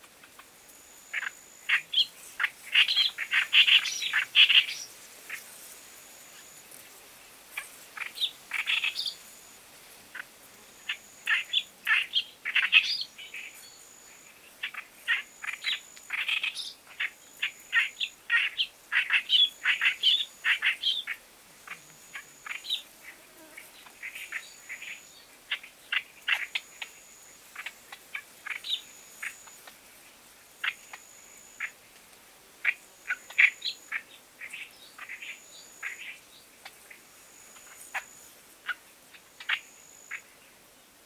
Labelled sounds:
Clamorous Reed Warbler (Acrocephalus stentoreus)
- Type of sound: song